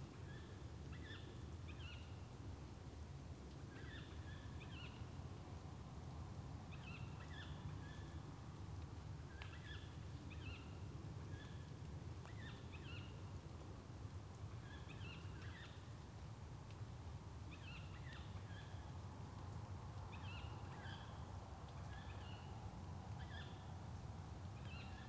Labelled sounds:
Tawny Owl (Strix aluco)
- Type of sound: begging call